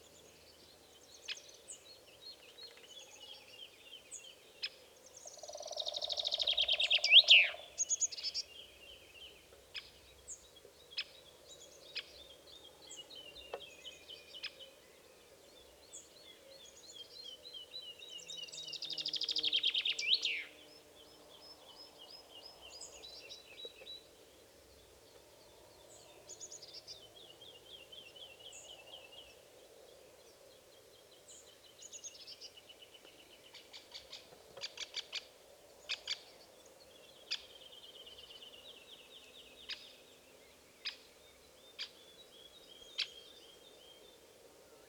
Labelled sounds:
Great Spotted Woodpecker (Dendrocopos major)